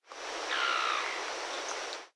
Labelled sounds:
Hairy-crested Antbird (Rhegmatorhina melanosticta)
- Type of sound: call
- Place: Amazon Manu Lodge, Madre de Dios, Peru
- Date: 2009-07-26 07:30
- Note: ID certainty 100%. (Archiv. tape 544 side A track 163 seq. A)